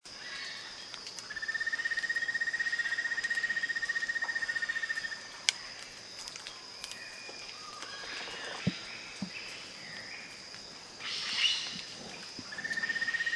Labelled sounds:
White-necked Puffbird (Notharchus hyperrhynchus)
- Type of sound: song
- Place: Novo Progresso, state of Pará, Brazil
- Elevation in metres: 100
- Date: 2008-07-24 07:00
- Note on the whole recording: land forest. intervals between sequences shortened